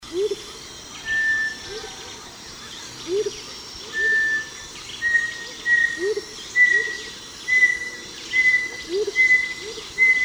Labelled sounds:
Bartlett's Tinamou (Crypturellus bartletti)
- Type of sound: song
- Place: Reserva Extrativista Alto Juruá. Foz do Breu, Brazil
- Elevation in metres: 240
- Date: 1999-09-11 05:40
- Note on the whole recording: Terra firme forest. This recording was previously uploaded in two parts as XC66596 and XC66597